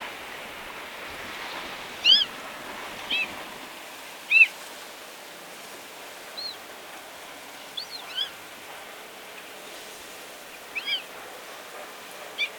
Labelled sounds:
Swamp Harrier (Circus approximans)
- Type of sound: call
- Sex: female, male
- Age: juvenile
- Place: Hexham, Newcastle City Council, New South Wales, Australia
- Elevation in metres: 0
- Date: 2017-12-13 16:30
- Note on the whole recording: Interaction between two flying adults and their fledged juvenile offspring